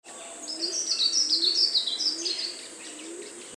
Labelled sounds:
Large-billed Scrubwren (Sericornis magnirostra)
- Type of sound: Song
- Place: Kingfisher Park Julatten, Atherton Tableland Qld, Australia
- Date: 2011-12-24 07:31